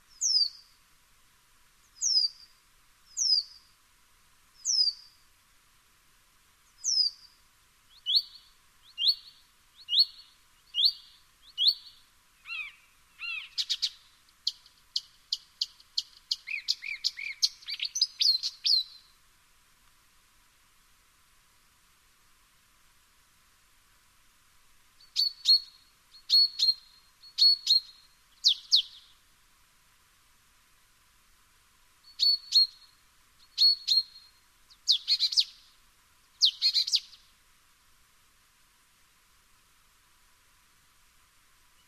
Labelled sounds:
Blyth's Reed Warbler (Acrocephalus dumetorum)
- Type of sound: song